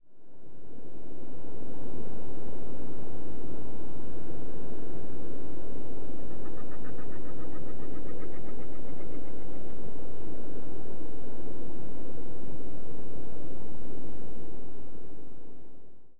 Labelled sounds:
Common Shelduck (Tadorna tadorna)
- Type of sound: nocturnal flight call
- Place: Landsort, Nynäshamn Municipality, Stockholms län, Sweden
- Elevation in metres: 10
- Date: 2023-04-03 21:30